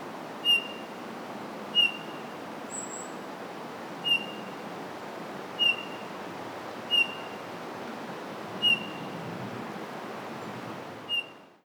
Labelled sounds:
Eurasian Bullfinch (Pyrrhula pyrrhula)
- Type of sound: call